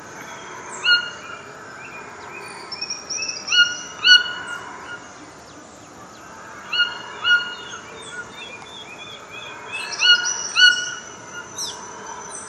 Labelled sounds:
White-throated Toucan (Ramphastos tucanus)
- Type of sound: song
- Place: Manaus, Amazonas, Brazil
- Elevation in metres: 110
- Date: 2019-07-31 7:40